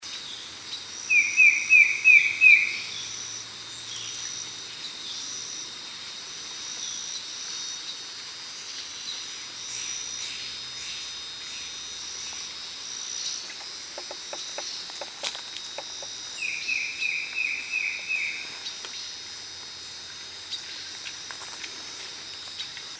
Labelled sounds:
Black-headed Antbird (Percnostola rufifrons)
- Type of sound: song
- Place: Serra do Navio, AP, Brazil
- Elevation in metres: 170
- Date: 2000-12-01 11:18
- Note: terra firma forest